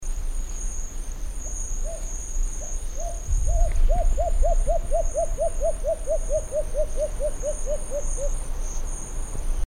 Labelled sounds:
Palau Fruit Dove (Ptilinopus pelewensis)
- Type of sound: song
- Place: Ngarmeduu Bay Conservation Area, Koror, Palau
- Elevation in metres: 10